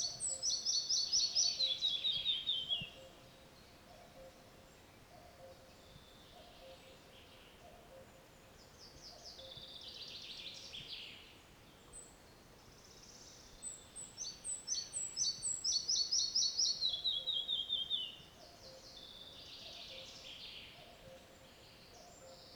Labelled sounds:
Red-breasted Flycatcher (Ficedula parva)